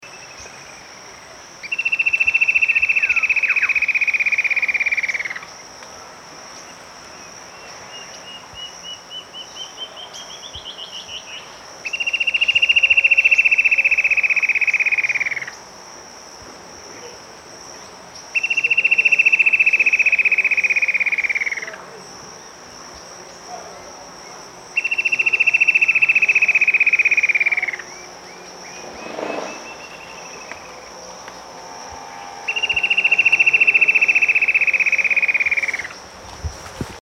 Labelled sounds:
White-browed Antbird (Myrmoborus leucophrys)
- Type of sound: song
- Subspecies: leucophrys
- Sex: male
- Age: adult
- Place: Pimenteiras do Oeste, Rondônia, Brazil
- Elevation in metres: 170
- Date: 2020-11-08 08:00